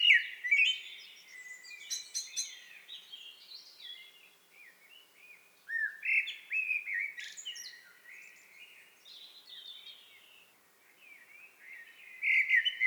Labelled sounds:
Common Blackbird (Turdus merula)
- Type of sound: song